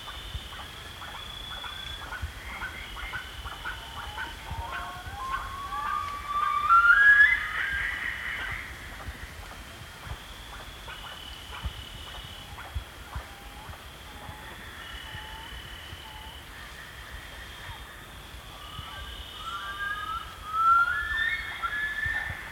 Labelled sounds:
Sickle-winged Guan (Chamaepetes goudotii)
- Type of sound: call